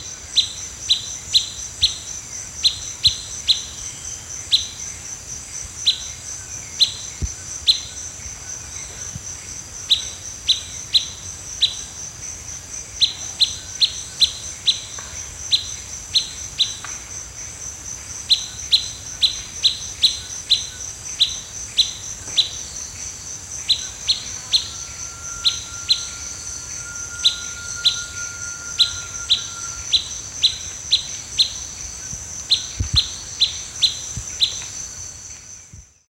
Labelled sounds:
Blackish Pewee (Contopus nigrescens)
- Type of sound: call